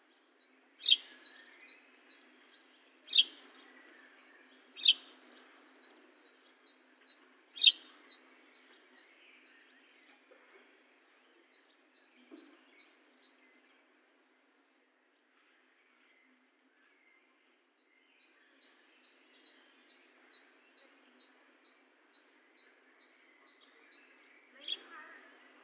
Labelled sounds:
House Sparrow (Passer domesticus)